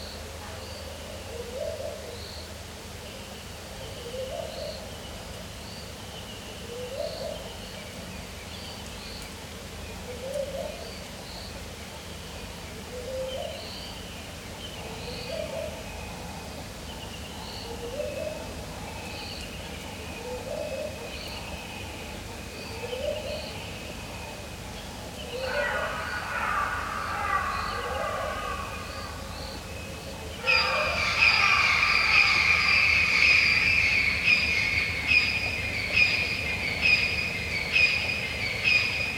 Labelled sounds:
Crested Francolin (Ortygornis sephaena)